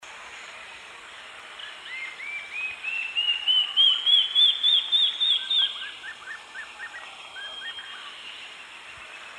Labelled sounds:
Olivaceous Woodcreeper (Sittasomus griseicapillus)
- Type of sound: song
- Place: Parque Estadual Chandless, Santa Rosa do Purus, Acre, Brazil
- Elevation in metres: 260
- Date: 2008-08-03 8:35
- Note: DCB 622-9